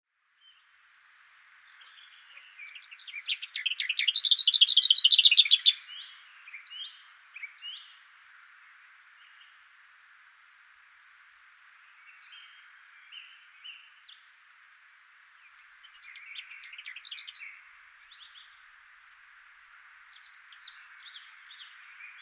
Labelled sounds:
Lesser Whitethroat (Curruca curruca)
- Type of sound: song
- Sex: male
- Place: Gmina Wieczfnia Kościelna (near Łomia), mławski, mazowieckie, Poland
- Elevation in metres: 140
- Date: 2014-04-24 20:00